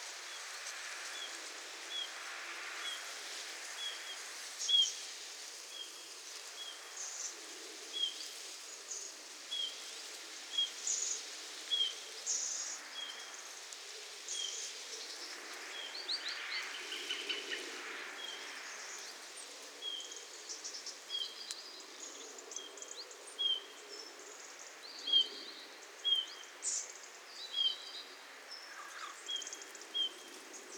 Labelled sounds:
Eurasian Bullfinch (Pyrrhula pyrrhula)
- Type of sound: call
- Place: Herblay, Val-d'Oise, Île-de-France, France
- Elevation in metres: 20
- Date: 2019-11-24 08:30